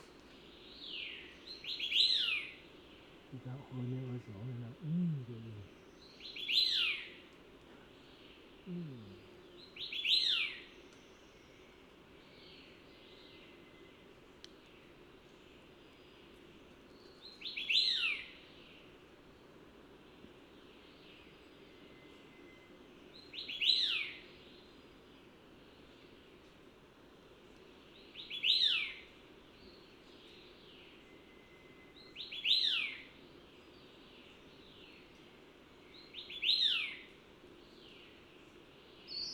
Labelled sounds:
White-eared Sibia (Heterophasia auricularis)
- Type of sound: song
- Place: Lalashan, Taiwan
- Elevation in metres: 1600
- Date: 2021-04-07 09:30
- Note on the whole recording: Incomplete songs. Probably a juvenile bird was learning